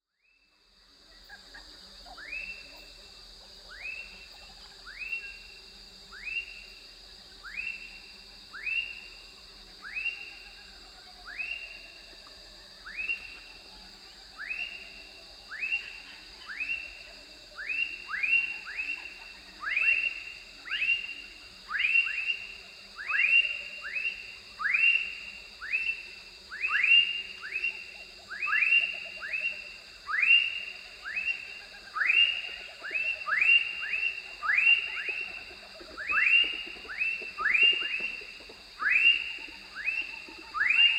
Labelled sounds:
Blue-faced Honeyeater (Entomyzon cyanotis)
- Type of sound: song
- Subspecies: griseigularis
- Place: Artemis Station, Queensland, Australia
- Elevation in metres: 110
- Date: 2018-08-27 05:30
- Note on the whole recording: Typical dawn song - single upslurred whistles which go on repeatedly